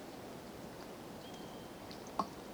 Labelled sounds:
European Golden Plover (Pluvialis apricaria)
- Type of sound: flight call, nocturnal flight call
- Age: adult
- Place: Ambazac, Haute-Vienne, Nouvelle-Aquitaine, France
- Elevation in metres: 400
- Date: 2023-03-25 05:30